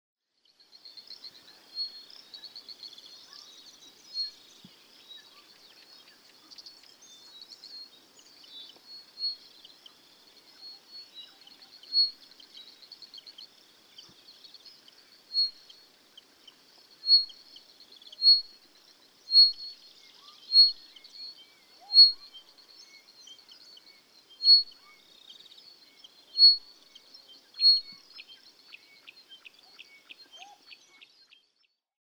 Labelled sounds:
Fan-tailed Grassbird (Catriscus brevirostris)
- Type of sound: song
- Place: Entrance road Nyika NP, Malawi
- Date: 2017-12-12 06:00